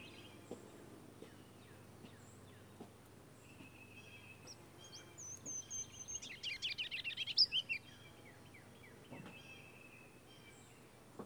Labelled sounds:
Ruby-crowned Kinglet (Corthylio calendula)